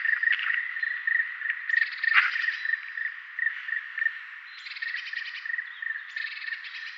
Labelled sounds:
Black Woodpecker (Dryocopus martius)
- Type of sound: flight call
- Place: Brin-sur-Seille, Meurthe-et-Moselle, Grand Est, France
- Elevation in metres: 240
- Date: 2017-02-04 10:00